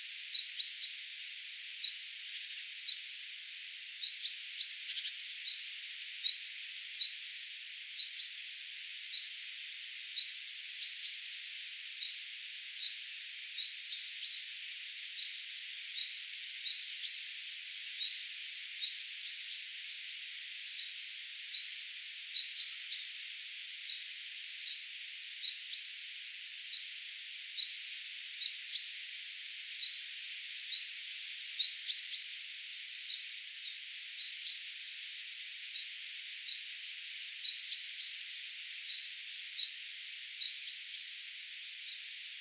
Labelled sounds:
Common Chaffinch (Fringilla coelebs)